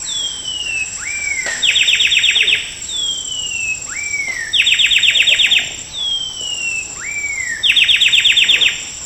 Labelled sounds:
Coraya Wren (Pheugopedius coraya)
- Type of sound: song
- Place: Porto Grande, Porto Grande, Amapá, Brazil
- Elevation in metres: 90
- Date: 2016-03-16 08:30